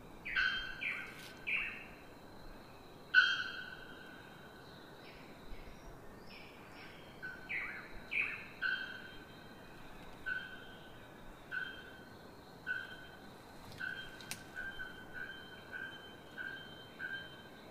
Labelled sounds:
Bare-throated Bellbird (Procnias nudicollis)
- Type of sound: song